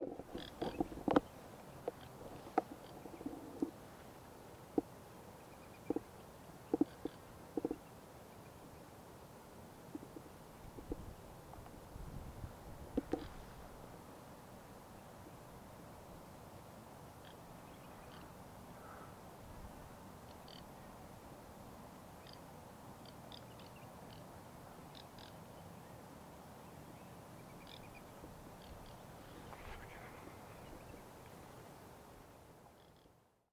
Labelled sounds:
Eversmann's Redstart (Phoenicurus erythronotus)
- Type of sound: call
- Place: Lulu Island, Abu Dhabi, United Arab Emirates
- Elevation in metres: 0
- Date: 2020-11-07 10:30
- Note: Very quiet, dry churring calls from migrant female-plumaged bird, in line of trees near shore. This species is a rare November - December migrant / over-winterer to the UAE